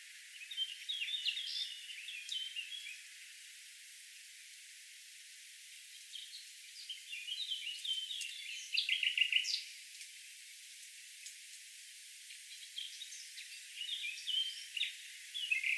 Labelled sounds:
Common Nightingale (Luscinia megarhynchos)
- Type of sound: song